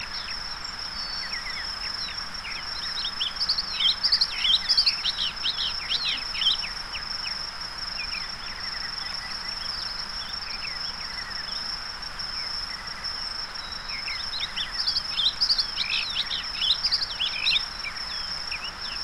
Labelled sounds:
Plumbeous Seedeater (Sporophila plumbea)
- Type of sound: song
- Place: Gran Sabana northern side, Bolivar, Venezuela
- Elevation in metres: 1100
- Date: 2002-07-29 07:00
- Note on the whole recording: ID certainty 100%. (Archiv. tape 155 side B track 3 seq. A)